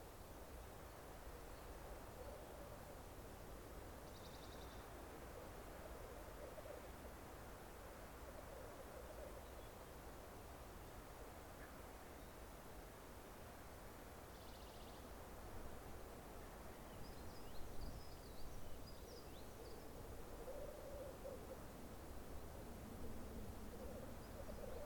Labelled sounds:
Black Grouse (Lyrurus tetrix)
- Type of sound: song